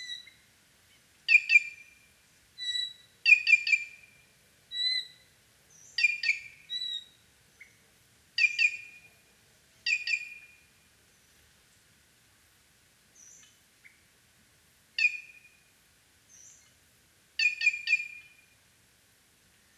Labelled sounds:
White-naped Jay (Cyanocorax cyanopogon)